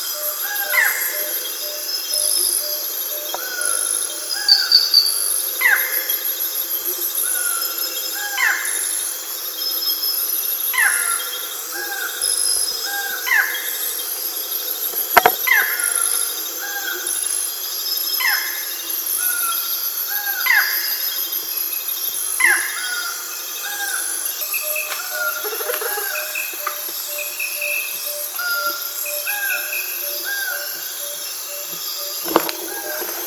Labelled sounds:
Lined Forest Falcon (Micrastur gilvicollis)
- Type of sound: song